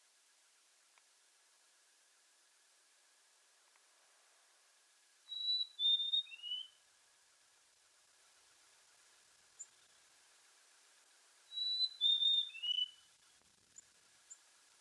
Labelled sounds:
Mountain Chickadee (Poecile gambeli)
- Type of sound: song